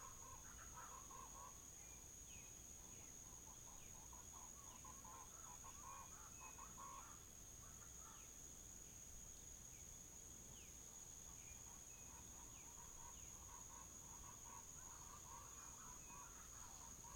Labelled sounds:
Chestnut-winged Chachalaca (Ortalis garrula)
- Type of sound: song